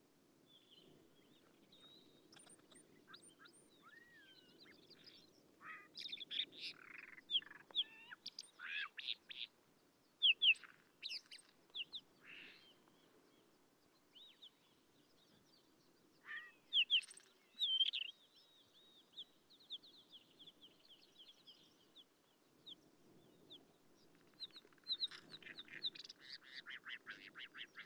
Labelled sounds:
Isabelline Wheatear (Oenanthe isabellina)